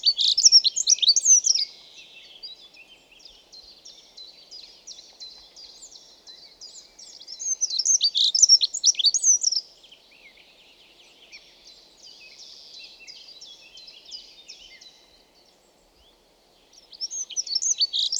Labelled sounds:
Dunnock (Prunella modularis)
- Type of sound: song